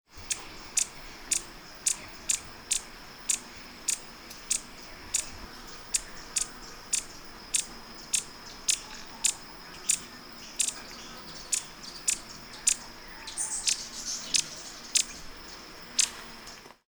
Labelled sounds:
Violet-headed Hummingbird (Klais guimeti)
- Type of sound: call
- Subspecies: guimeti
- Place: Wildsumaco, 5km NW Guagua Sumaco, Napo, Ecuador
- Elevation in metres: 1450
- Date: 2011-01-26 12:10
- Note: Feeding on vervain